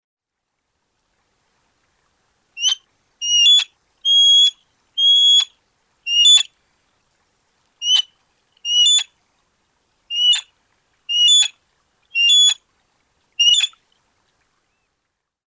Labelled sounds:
Magellanic Oystercatcher (Haematopus leucopodus)
- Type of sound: alarm call
- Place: Desembocadura rio Pipo y Canal de Beagle_Ushuaia_Tierra del Fuego, Argentina